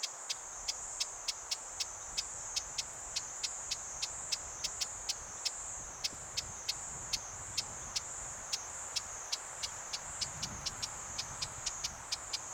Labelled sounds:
Dalat Bush Warbler (Locustella idonea)
- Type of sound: call